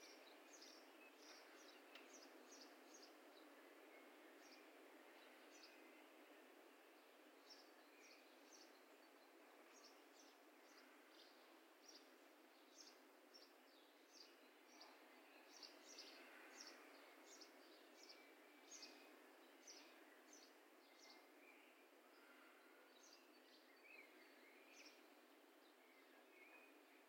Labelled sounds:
House Sparrow (Passer domesticus)